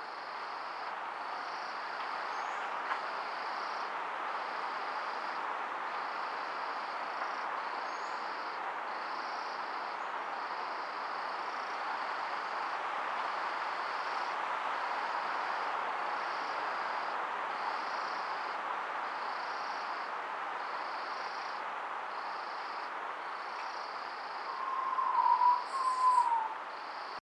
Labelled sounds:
Philippine Pitta (Erythropitta erythrogaster)
- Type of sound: song